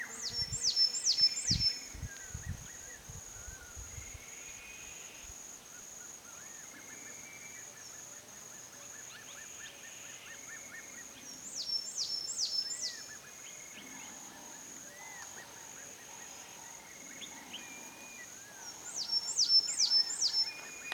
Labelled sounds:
Cabanis's Bunting (Emberiza cabanisi)
- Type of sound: song
- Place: Choma, Southern, Zambia
- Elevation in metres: 1300
- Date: 2015-05-09 13:00